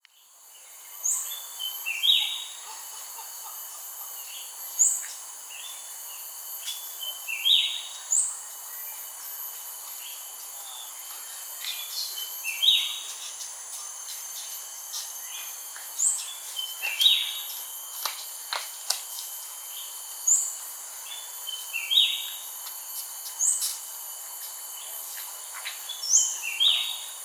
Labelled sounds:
Black-crested Bulbul (Rubigula flaviventris)
- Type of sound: song
- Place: Bukit Timah Nature Reserve, Singapore
- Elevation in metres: 50
- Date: 2021-12-15 08:30